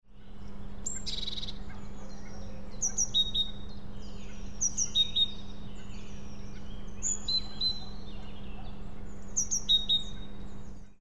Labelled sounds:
Great Tit (Parus major)
- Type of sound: song
- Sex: male
- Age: adult
- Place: Zwierzyniecki Forest Nature Reserve, Białystok, Podlaskie Voivodeship, Poland
- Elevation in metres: 170
- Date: 2020-04-19 05:00